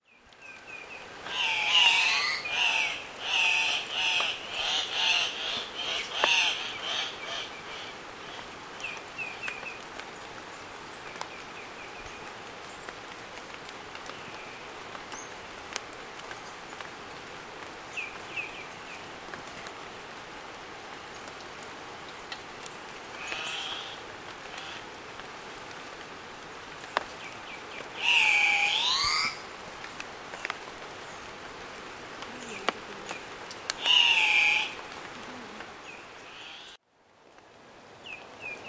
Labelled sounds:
Andean Cock-of-the-rock (Rupicola peruvianus)
- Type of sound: call
- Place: Paz de las Aves, Pichincha, Ecuador
- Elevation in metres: 1800
- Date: 2016-07-19 17:00
- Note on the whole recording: Several males at lek from hide. Heavy rain. Several cuts of same birds, taken a few minutes apart